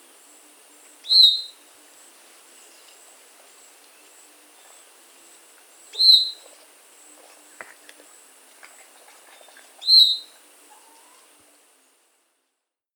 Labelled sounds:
Velvet-fronted Euphonia (Euphonia concinna)
- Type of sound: call
- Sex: male
- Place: Mana Dulce, Cundinamarca, Colombia
- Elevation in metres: 380
- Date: 2020-05-31 16:30